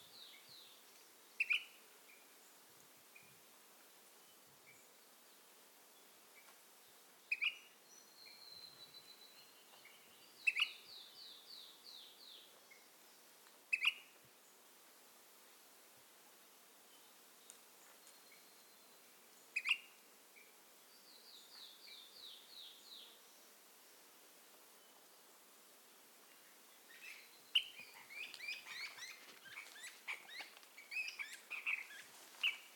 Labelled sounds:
Ash-throated Flycatcher (Myiarchus cinerascens)
- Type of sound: call